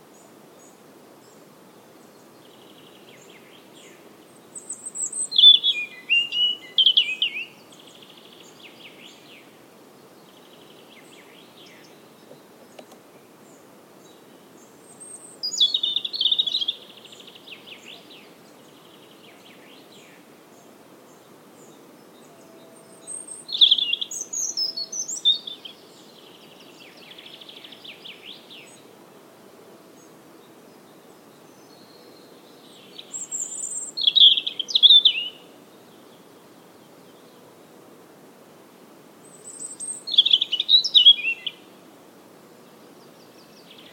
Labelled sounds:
European Robin (Erithacus rubecula)
- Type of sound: song